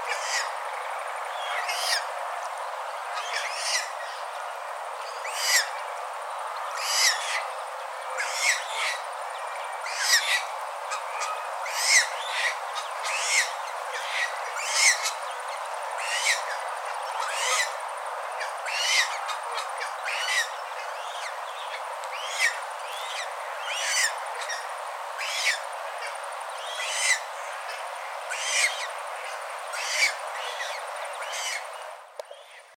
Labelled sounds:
Australasian Swamphen (Porphyrio melanotus)
- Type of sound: begging call